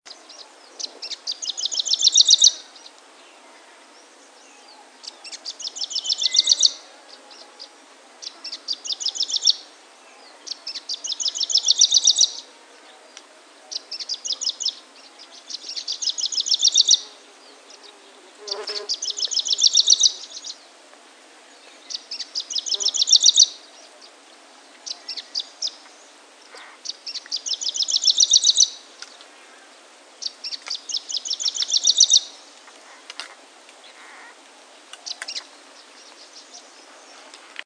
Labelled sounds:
Grey-breasted Prinia (Prinia hodgsonii)
- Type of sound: song
- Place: Nyaung-U, Nyaung-U, Mandalay Region, Myanmar
- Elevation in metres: 80
- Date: 2018-03-31 10:50